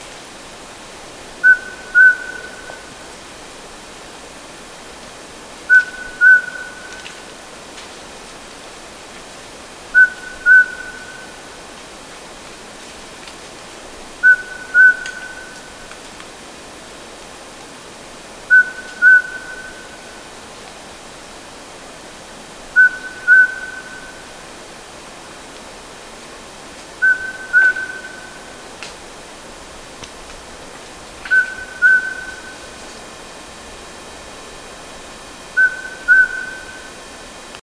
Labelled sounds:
Mountain Scops Owl (Otus spilocephalus)
- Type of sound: song